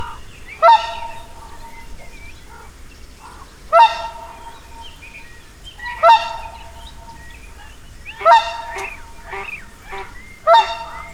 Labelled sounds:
Whooper Swan (Cygnus cygnus)
- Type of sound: call
- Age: adult
- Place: Leipzig (near Belgershain), Saxony, Germany
- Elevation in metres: 140
- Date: 2024-03-10 18:14
- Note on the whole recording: recorded at dusk, Noise filtered with RX, at least 4 individuals next to a pond/on a pond, presumably on migration, the call seemed like a contact call between individuals which where not in sight of each other